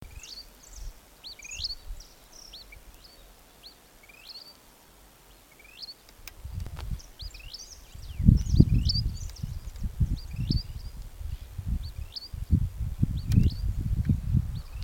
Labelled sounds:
Scarlet Flycatcher (Pyrocephalus rubinus)
- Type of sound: song
- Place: Barra do Quaraí, Rio Grande do Sul, Brazil
- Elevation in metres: 50
- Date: 2013-12-29 17:30